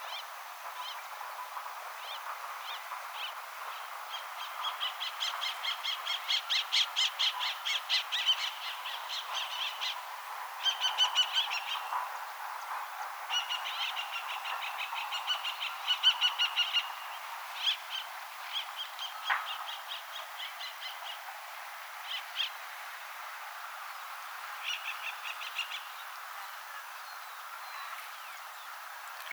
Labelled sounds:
Roadside Hawk (Rupornis magnirostris)
- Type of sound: flight call